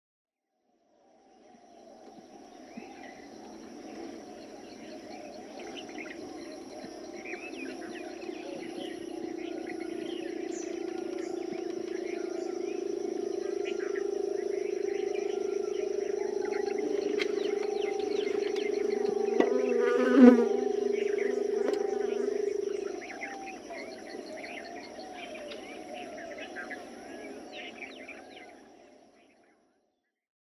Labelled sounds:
Barred Buttonquail (Turnix suscitator)
- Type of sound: song
- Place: Udawalawa National Park, Sri Lanka
- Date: 2016-03-28 17:00